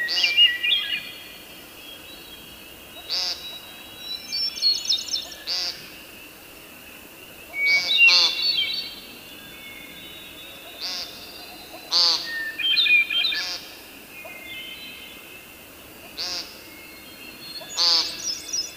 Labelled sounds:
American Woodcock (Scolopax minor)